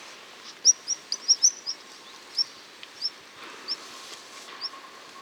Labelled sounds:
Black Redstart (Phoenicurus ochruros)
- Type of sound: "huit" call, bird in migration, flight call
- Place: Lège-Cap-Ferret, Gironde, Nouvelle-Aquitaine, France
- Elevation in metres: 10
- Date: 2019-10-23 09:00